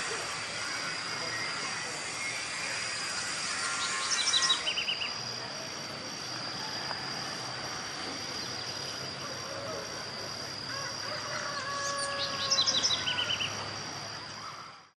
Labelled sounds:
House Wren (Troglodytes aedon)
- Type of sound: song